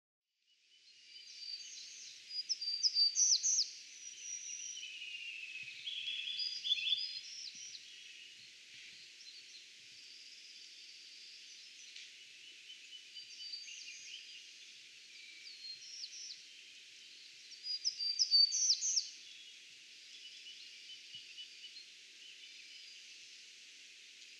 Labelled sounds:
Townsend's Warbler (Setophaga townsendi)
- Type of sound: song
- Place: Crow Creek road, Anchorage, Alaska, United States
- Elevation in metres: 90
- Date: 2016-06-03 10:30